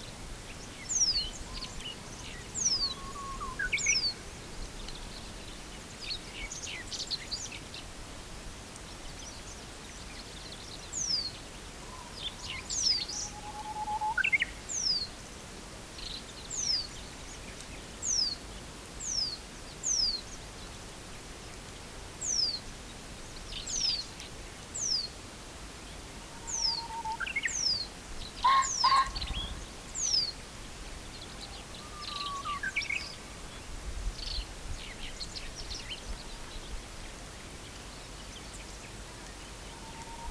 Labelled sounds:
Chinese Penduline Tit (Remiz consobrinus)